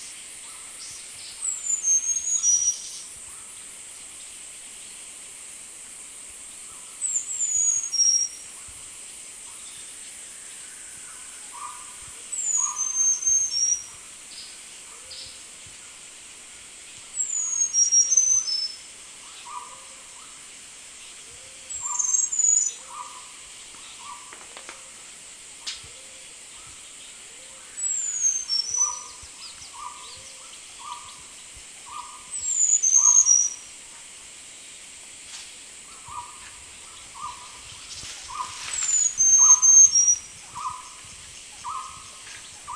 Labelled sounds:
Small Niltava (Niltava macgrigoriae)
- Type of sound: song
- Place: Umphang Trail, Chong Yen, Mae Wong NP, Thailand
- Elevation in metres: 1200
- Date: 2014-03-07 09:30
- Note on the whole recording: One male in small trees at forest edge, at start of old Umphang trail at Chong Yen